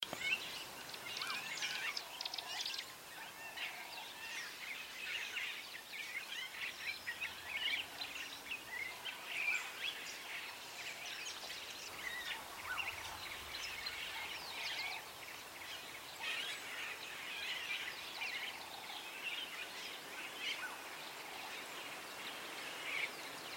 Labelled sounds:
Violet-backed Starling (Cinnyricinclus leucogaster)
- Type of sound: song
- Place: Ol Pajeta Conservancy, Laikipia, Kenya
- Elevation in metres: 1800
- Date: 2015-05-03 07:00